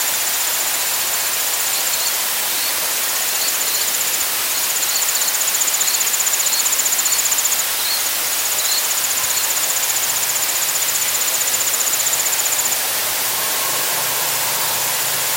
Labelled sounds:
Least Sandpiper (Calidris minutilla)
- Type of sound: call
- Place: Parker River National Wildlife Refuge, Plum Island, Essex County, Massachusetts, United States
- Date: 2015-08-15 19:10